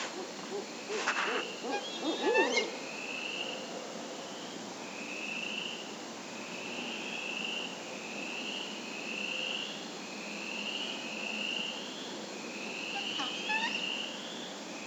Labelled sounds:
Barred Owl (Strix varia)
- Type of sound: begging call
- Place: Heiskell, Anderson County, Tennessee, United States
- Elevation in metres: 300
- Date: 2016-03-24 05:00